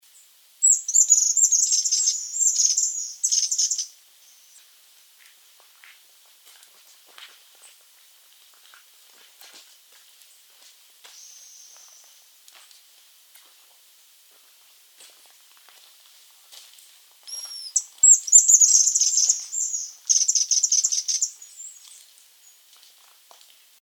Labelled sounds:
Black-capped Tyrannulet (Phyllomyias nigrocapillus)
- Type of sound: song
- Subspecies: nigrocapillus
- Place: RNA Loro Orejiamarillo, Jardín, Antioquia, Colombia
- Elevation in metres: 2600
- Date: 2007-02-16 10:06